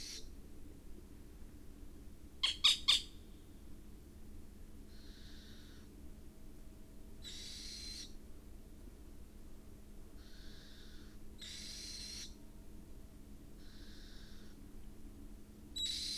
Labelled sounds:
Little Owl (Athene noctua)
- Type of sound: call
- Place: Ryedale District (near Helperthorpe), North Yorkshire, England, United Kingdom
- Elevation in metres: 70
- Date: 2017-07-16 23:06